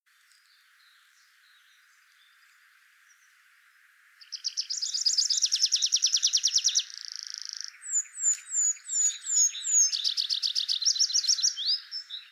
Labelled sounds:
Tree Pipit (Anthus trivialis)
- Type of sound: song
- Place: Hilversum, Hilversum, Noord-Holland, Netherlands
- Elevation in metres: 10
- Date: 2014-04-18 12:36